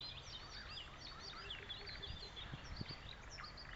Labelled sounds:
Oriental Cuckoo (Cuculus optatus)
- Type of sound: song
- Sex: male
- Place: Cheboksary, gorod Cheboksary, Chuvashia, Russian Federation
- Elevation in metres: 150
- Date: 2013-05-14 10:00